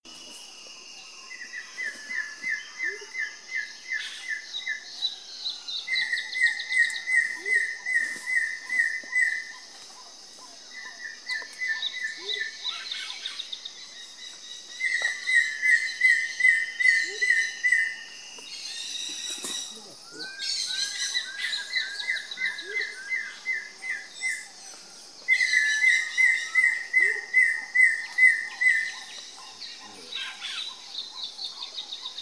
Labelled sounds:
Goeldi's Antbird (Percnostola goeldii)
- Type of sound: song
- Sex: male
- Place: Ramal do Noca, Rio Branco, Acre, Brazil
- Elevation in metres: 200
- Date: 2018-08-01 07:30
- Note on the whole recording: Three or four different individuals in a large tabocal